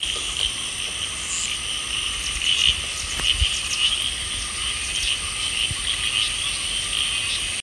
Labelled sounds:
Velvet-fronted Nuthatch (Sitta frontalis)
- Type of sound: call, flight call
- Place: Coimbatore, Tamil Nadu, India
- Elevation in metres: 750
- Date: 2019-07-27 17:00